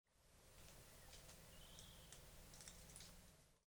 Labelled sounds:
Water Rail (Rallus aquaticus)
- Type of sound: call
- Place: Akcja Siemianowka Bird Ringing Station (near Siemianowka), Podlaskie Voivodeship, Poland
- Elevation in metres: 150
- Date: 2021-09-11 21:30